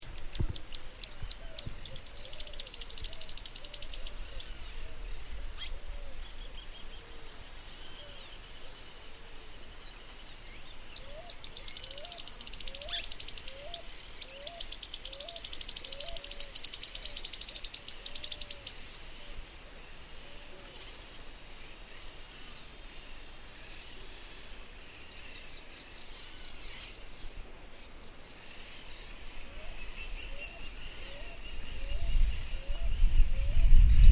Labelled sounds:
Stripe-crowned Spinetail (Cranioleuca pyrrhophia)
- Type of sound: call
- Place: Rio Negro, Uruguay
- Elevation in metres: 10
- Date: 2013-03-09 12:00
- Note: Small native forest beside the road, surrounded by pastures and cornfields. Three birds responded to playback. Sunny, approximately 30 degrees C. Birds about 5 meters away